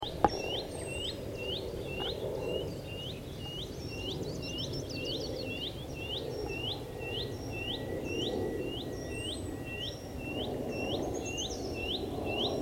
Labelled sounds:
Common Redstart (Phoenicurus phoenicurus)
- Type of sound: alarm call, song
- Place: Bloemendaal, Bloemendaal, Noord-Holland, Netherlands
- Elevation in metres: 10
- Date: 2012-04-30 07:00